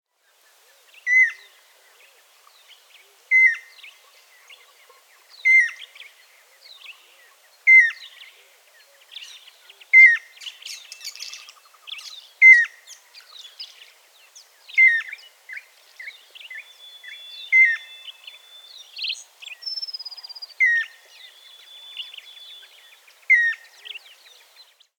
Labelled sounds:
Red-backed Kingfisher (Todiramphus pyrrhopygius)
- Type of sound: song
- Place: Stud Creek, Sturt National Park, New South Wales, Australia
- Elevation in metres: 120
- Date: 2020-08-26 07:30